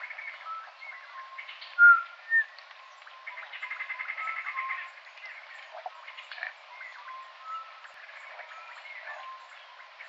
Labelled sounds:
Forest Batis (Batis mixta)
- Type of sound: call, song
- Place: Arabuko-Sokoke Forest, Kenya
- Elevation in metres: 60
- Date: 2022-04-21 08:00